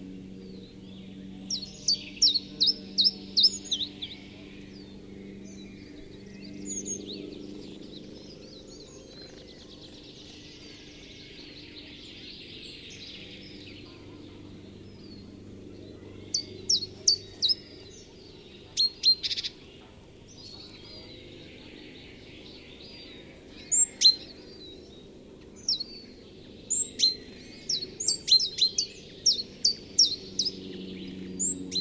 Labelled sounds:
Common Chiffchaff (Phylloscopus collybita)
- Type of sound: song